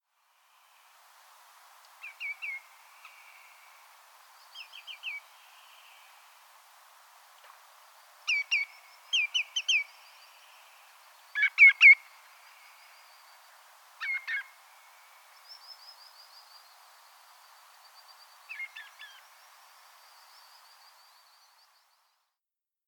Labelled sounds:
Common Greenshank (Tringa nebularia)
- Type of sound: flight call
- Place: Robertsfors Ö, Robertsfors Municipality, Västerbottens län, Sweden
- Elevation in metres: 0
- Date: 2020-07-30 20:00